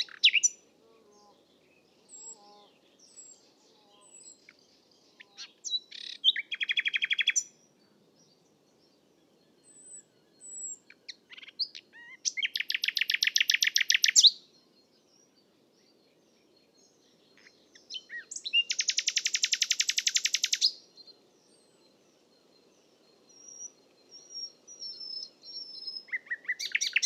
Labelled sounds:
Common Nightingale (Luscinia megarhynchos)
- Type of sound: song